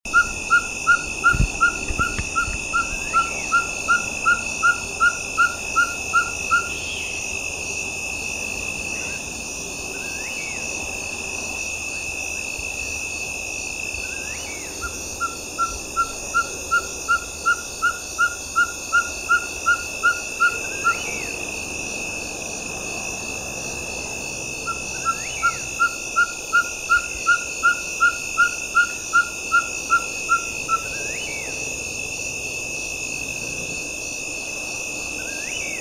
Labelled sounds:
Ferruginous Pygmy Owl (Glaucidium brasilianum)
- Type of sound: song
- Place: Puntarenas, Costa Rica
- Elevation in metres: 0
- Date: 2014-01-12 11:00